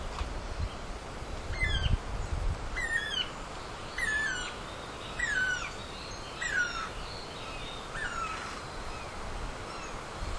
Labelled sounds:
Guira Cuckoo (Guira guira)
- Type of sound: call
- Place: Trilha do Talha-Mar, PARNA Lagoa do Peixe, Tavares, Rio Grande do Sul, Brazil
- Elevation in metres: 0
- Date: 2013-10-25 12:00